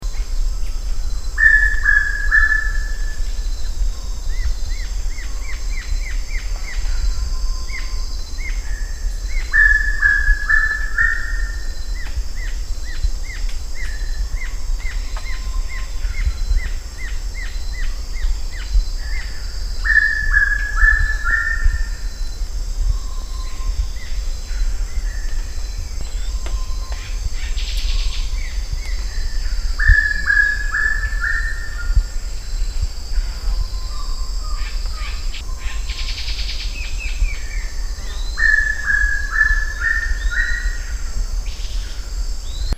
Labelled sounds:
Brown Tinamou (Crypturellus obsoletus)
- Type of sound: song
- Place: Jaci-Paraná, Porto Velho, Rondônia, Brazil
- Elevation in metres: 120
- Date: 2013-04-03 08:06